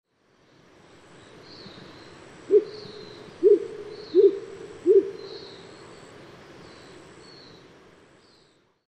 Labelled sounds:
Barking Imperial Pigeon (Ducula latrans)
- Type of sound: song
- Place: FEA Tower Trail, Colo y Suva, Viti Levu, Fiji
- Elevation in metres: 280
- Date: 2012-06-23 12:23